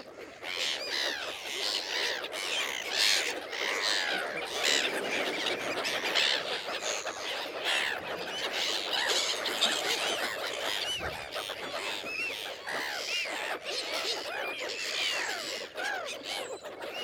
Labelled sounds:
Black-headed Gull (Chroicocephalus ridibundus)
- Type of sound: call